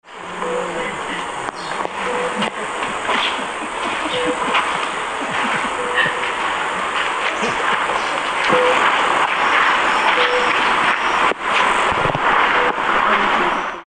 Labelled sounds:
Blue Ground Dove (Claravis pretiosa)
- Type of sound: song
- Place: Pueblo Nuevo, Km 42, San Andres de Tumaco, Nariño, Colombia
- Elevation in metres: 20
- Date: 2020-02-04 15:00